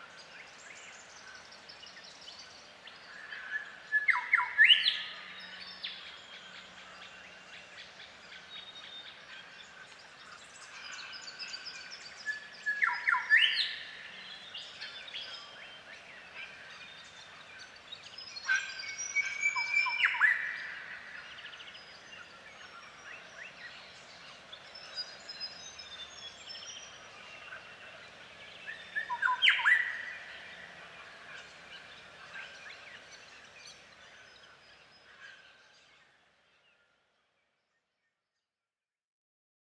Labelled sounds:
Grey Shrikethrush (Colluricincla harmonica)
- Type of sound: song